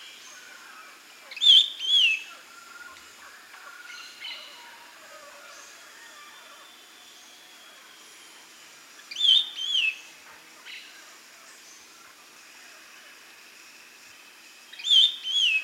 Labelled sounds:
Ringed Antpipit (Corythopis torquatus)
- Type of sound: song